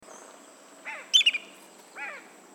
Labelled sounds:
Lesser Yellowlegs (Tringa flavipes)
- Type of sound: flight call
- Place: Peninsula Atalaya, Ucayali Region, Peru
- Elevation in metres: 220
- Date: 2013-09-26 16:43
- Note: Call in flight, best I have. Highpass 300Hz, volume up